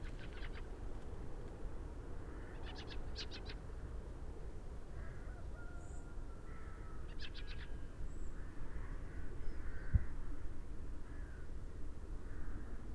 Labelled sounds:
Fieldfare (Turdus pilaris)
- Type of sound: call, flight call
- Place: Ryedale District, (near Helperthorpe), North Yorkshire, England, United Kingdom
- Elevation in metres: 80
- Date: 2020-02-04 08:13